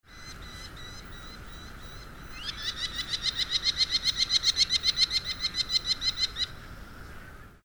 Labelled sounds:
Merlin (Falco columbarius)
- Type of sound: begging call
- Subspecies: suckleyi
- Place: 20th Ave NE, Northgate, WA, United States
- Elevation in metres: 100
- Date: 2009-06-29 18:50
- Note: Calls from a recently fledged 'Black' Merlin